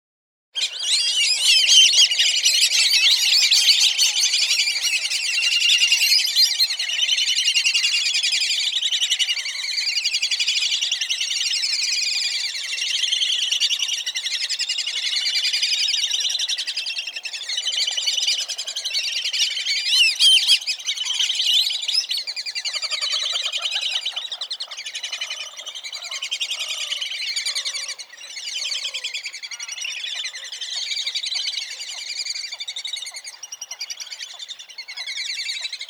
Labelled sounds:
Black-bellied Whistling Duck (Dendrocygna autumnalis)
- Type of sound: call
- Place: Orlando Wetlands, Christmas, Orange County, Florida, United States
- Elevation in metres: 0
- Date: 2014-03-16 07:54
- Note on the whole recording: calling from over a dozen birds in marsh